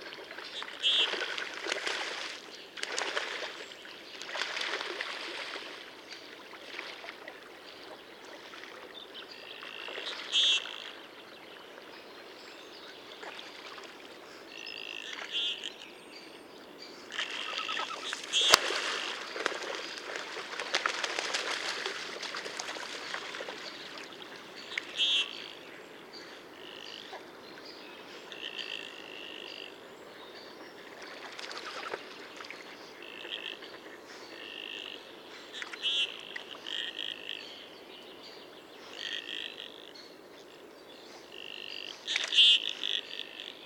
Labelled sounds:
Common Goldeneye (Bucephala clangula)